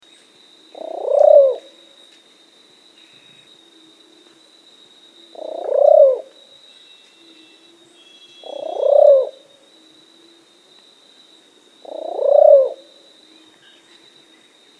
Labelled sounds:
Plumbeous Pigeon (Patagioenas plumbea)
- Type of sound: call
- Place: Abra Maruncunca, Puno, Peru
- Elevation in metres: 2050
- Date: 2009-11-09 06:20